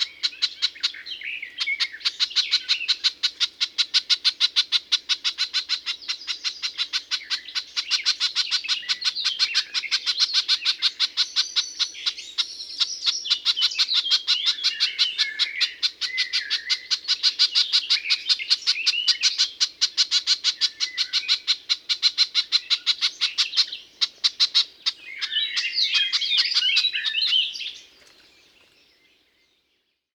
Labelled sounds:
Garden Warbler (Sylvia borin)
- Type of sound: alarm call